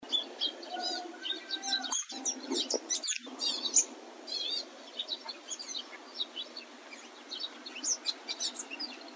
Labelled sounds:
Nile Valley Sunbird (Hedydipna metallica)
- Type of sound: call, song
- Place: Aswan, left bank of Nile River, Egypt
- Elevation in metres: 160
- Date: 2016-06-30 17:00